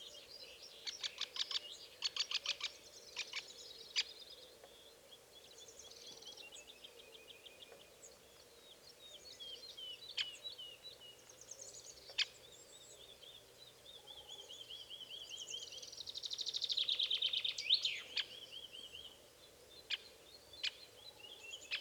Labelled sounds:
Great Spotted Woodpecker (Dendrocopos major)